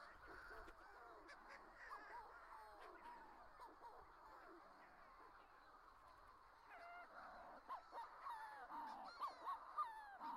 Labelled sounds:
Manx Shearwater (Puffinus puffinus)
- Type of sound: call